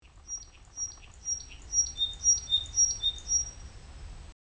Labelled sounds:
Forest Wagtail (Dendronanthus indicus)
- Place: Dalian, China
- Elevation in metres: 30
- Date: 2009-05-15